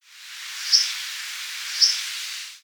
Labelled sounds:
White-throated Dipper (Cinclus cinclus)
- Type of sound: flight call
- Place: Hammervatnet, Levanger, Nord-Trøndelag, Norway
- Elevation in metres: 30
- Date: 2015-05-15 21:00